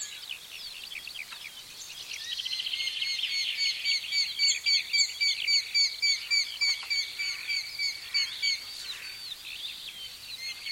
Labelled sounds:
Eurasian Hobby (Falco subbuteo)
- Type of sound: song